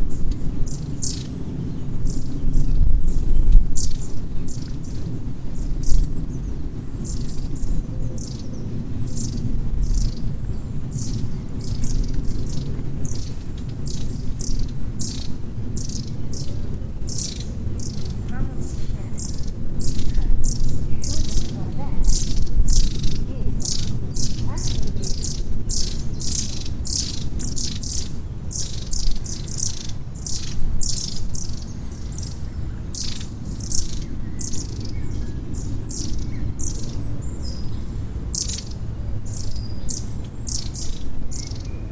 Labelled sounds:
Long-tailed Tit (Aegithalos caudatus)
- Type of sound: song